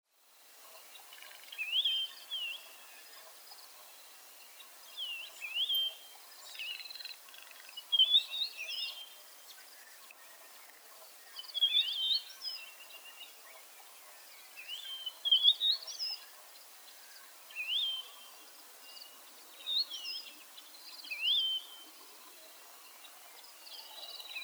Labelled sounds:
Yellow-throated Longclaw (Macronyx croceus)
- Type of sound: song
- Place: East part of Queen Elizabeth National Park, Uganda
- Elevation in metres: 950
- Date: 2015-03-04 07:38